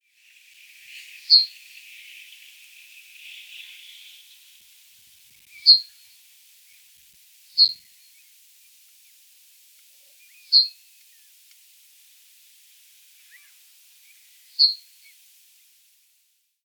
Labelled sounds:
Yellowhammer (Emberiza citrinella)
- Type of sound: call
- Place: Levanger, Nord-Trøndelag, Norway
- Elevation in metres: 60
- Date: 2015-04-17 07:00